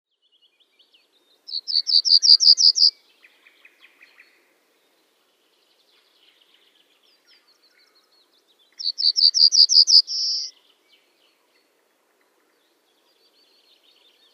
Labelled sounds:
Yellowhammer (Emberiza citrinella)
- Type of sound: song
- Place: Dvietes paliene, Ilūkstes novads, Latvia
- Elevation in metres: 90
- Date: 2013-05-05 07:30